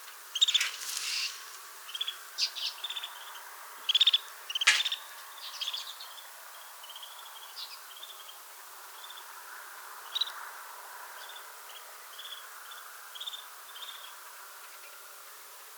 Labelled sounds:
Snow Bunting (Plectrophenax nivalis)